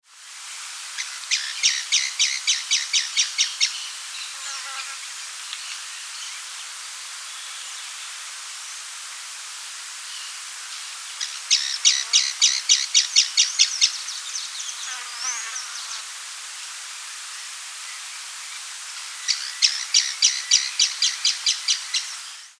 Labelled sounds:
Sclater's Tyrannulet (Phyllomyias sclateri)
- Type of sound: song
- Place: Acambuco, Tartagal, Salta, Argentina
- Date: 2005-03-10